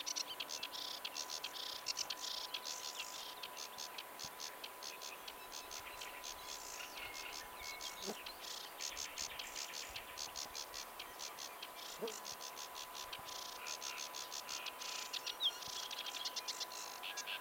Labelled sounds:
Sedge Warbler (Acrocephalus schoenobaenus)
- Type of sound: song